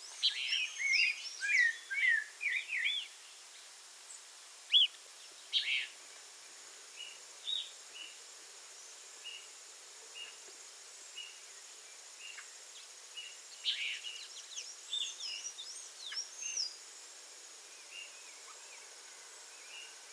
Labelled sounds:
Lesser Elaenia (Elaenia chiriquensis)